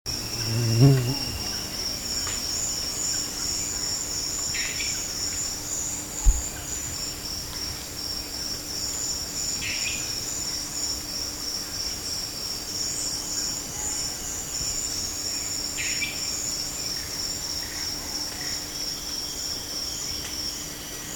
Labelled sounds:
Dwarf Tyrant-Manakin (Tyranneutes stolzmanni)
- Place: PNN Chiribiquete, cunaré- Amú, Colombia
- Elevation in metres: 350
- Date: 2001-01-02